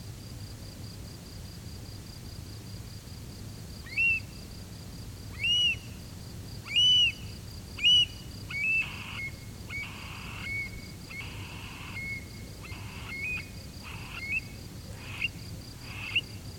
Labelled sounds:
Eurasian Stone-curlew (Burhinus oedicnemus)
- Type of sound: song
- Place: Province de Boulemane, Fès-Meknès, Morocco
- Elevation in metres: 950
- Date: 2020-05-03 20:10